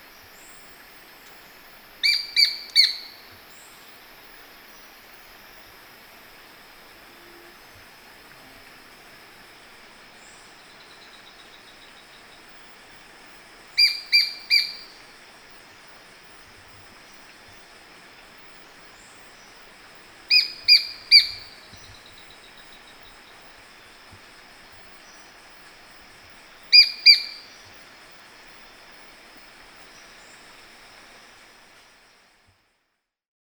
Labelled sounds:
Black-billed Treehunter (Thripadectes melanorhynchus)
- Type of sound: song